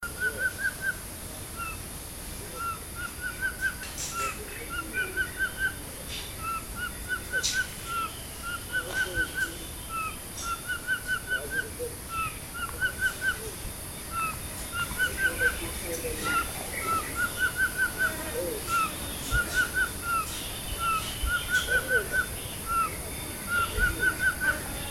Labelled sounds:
Equatorial Akalat (Sheppardia aequatorialis)
- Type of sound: song
- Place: Bwindi Impenetrable National Park, Kabale, Western Region, Uganda
- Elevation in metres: 2300
- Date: 2020-03-03 10:00
- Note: The species is confirmed by Paul Tamwenya